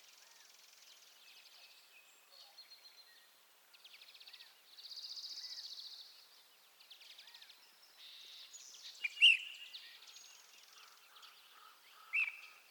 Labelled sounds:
Ash-throated Flycatcher (Myiarchus cinerascens)
- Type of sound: call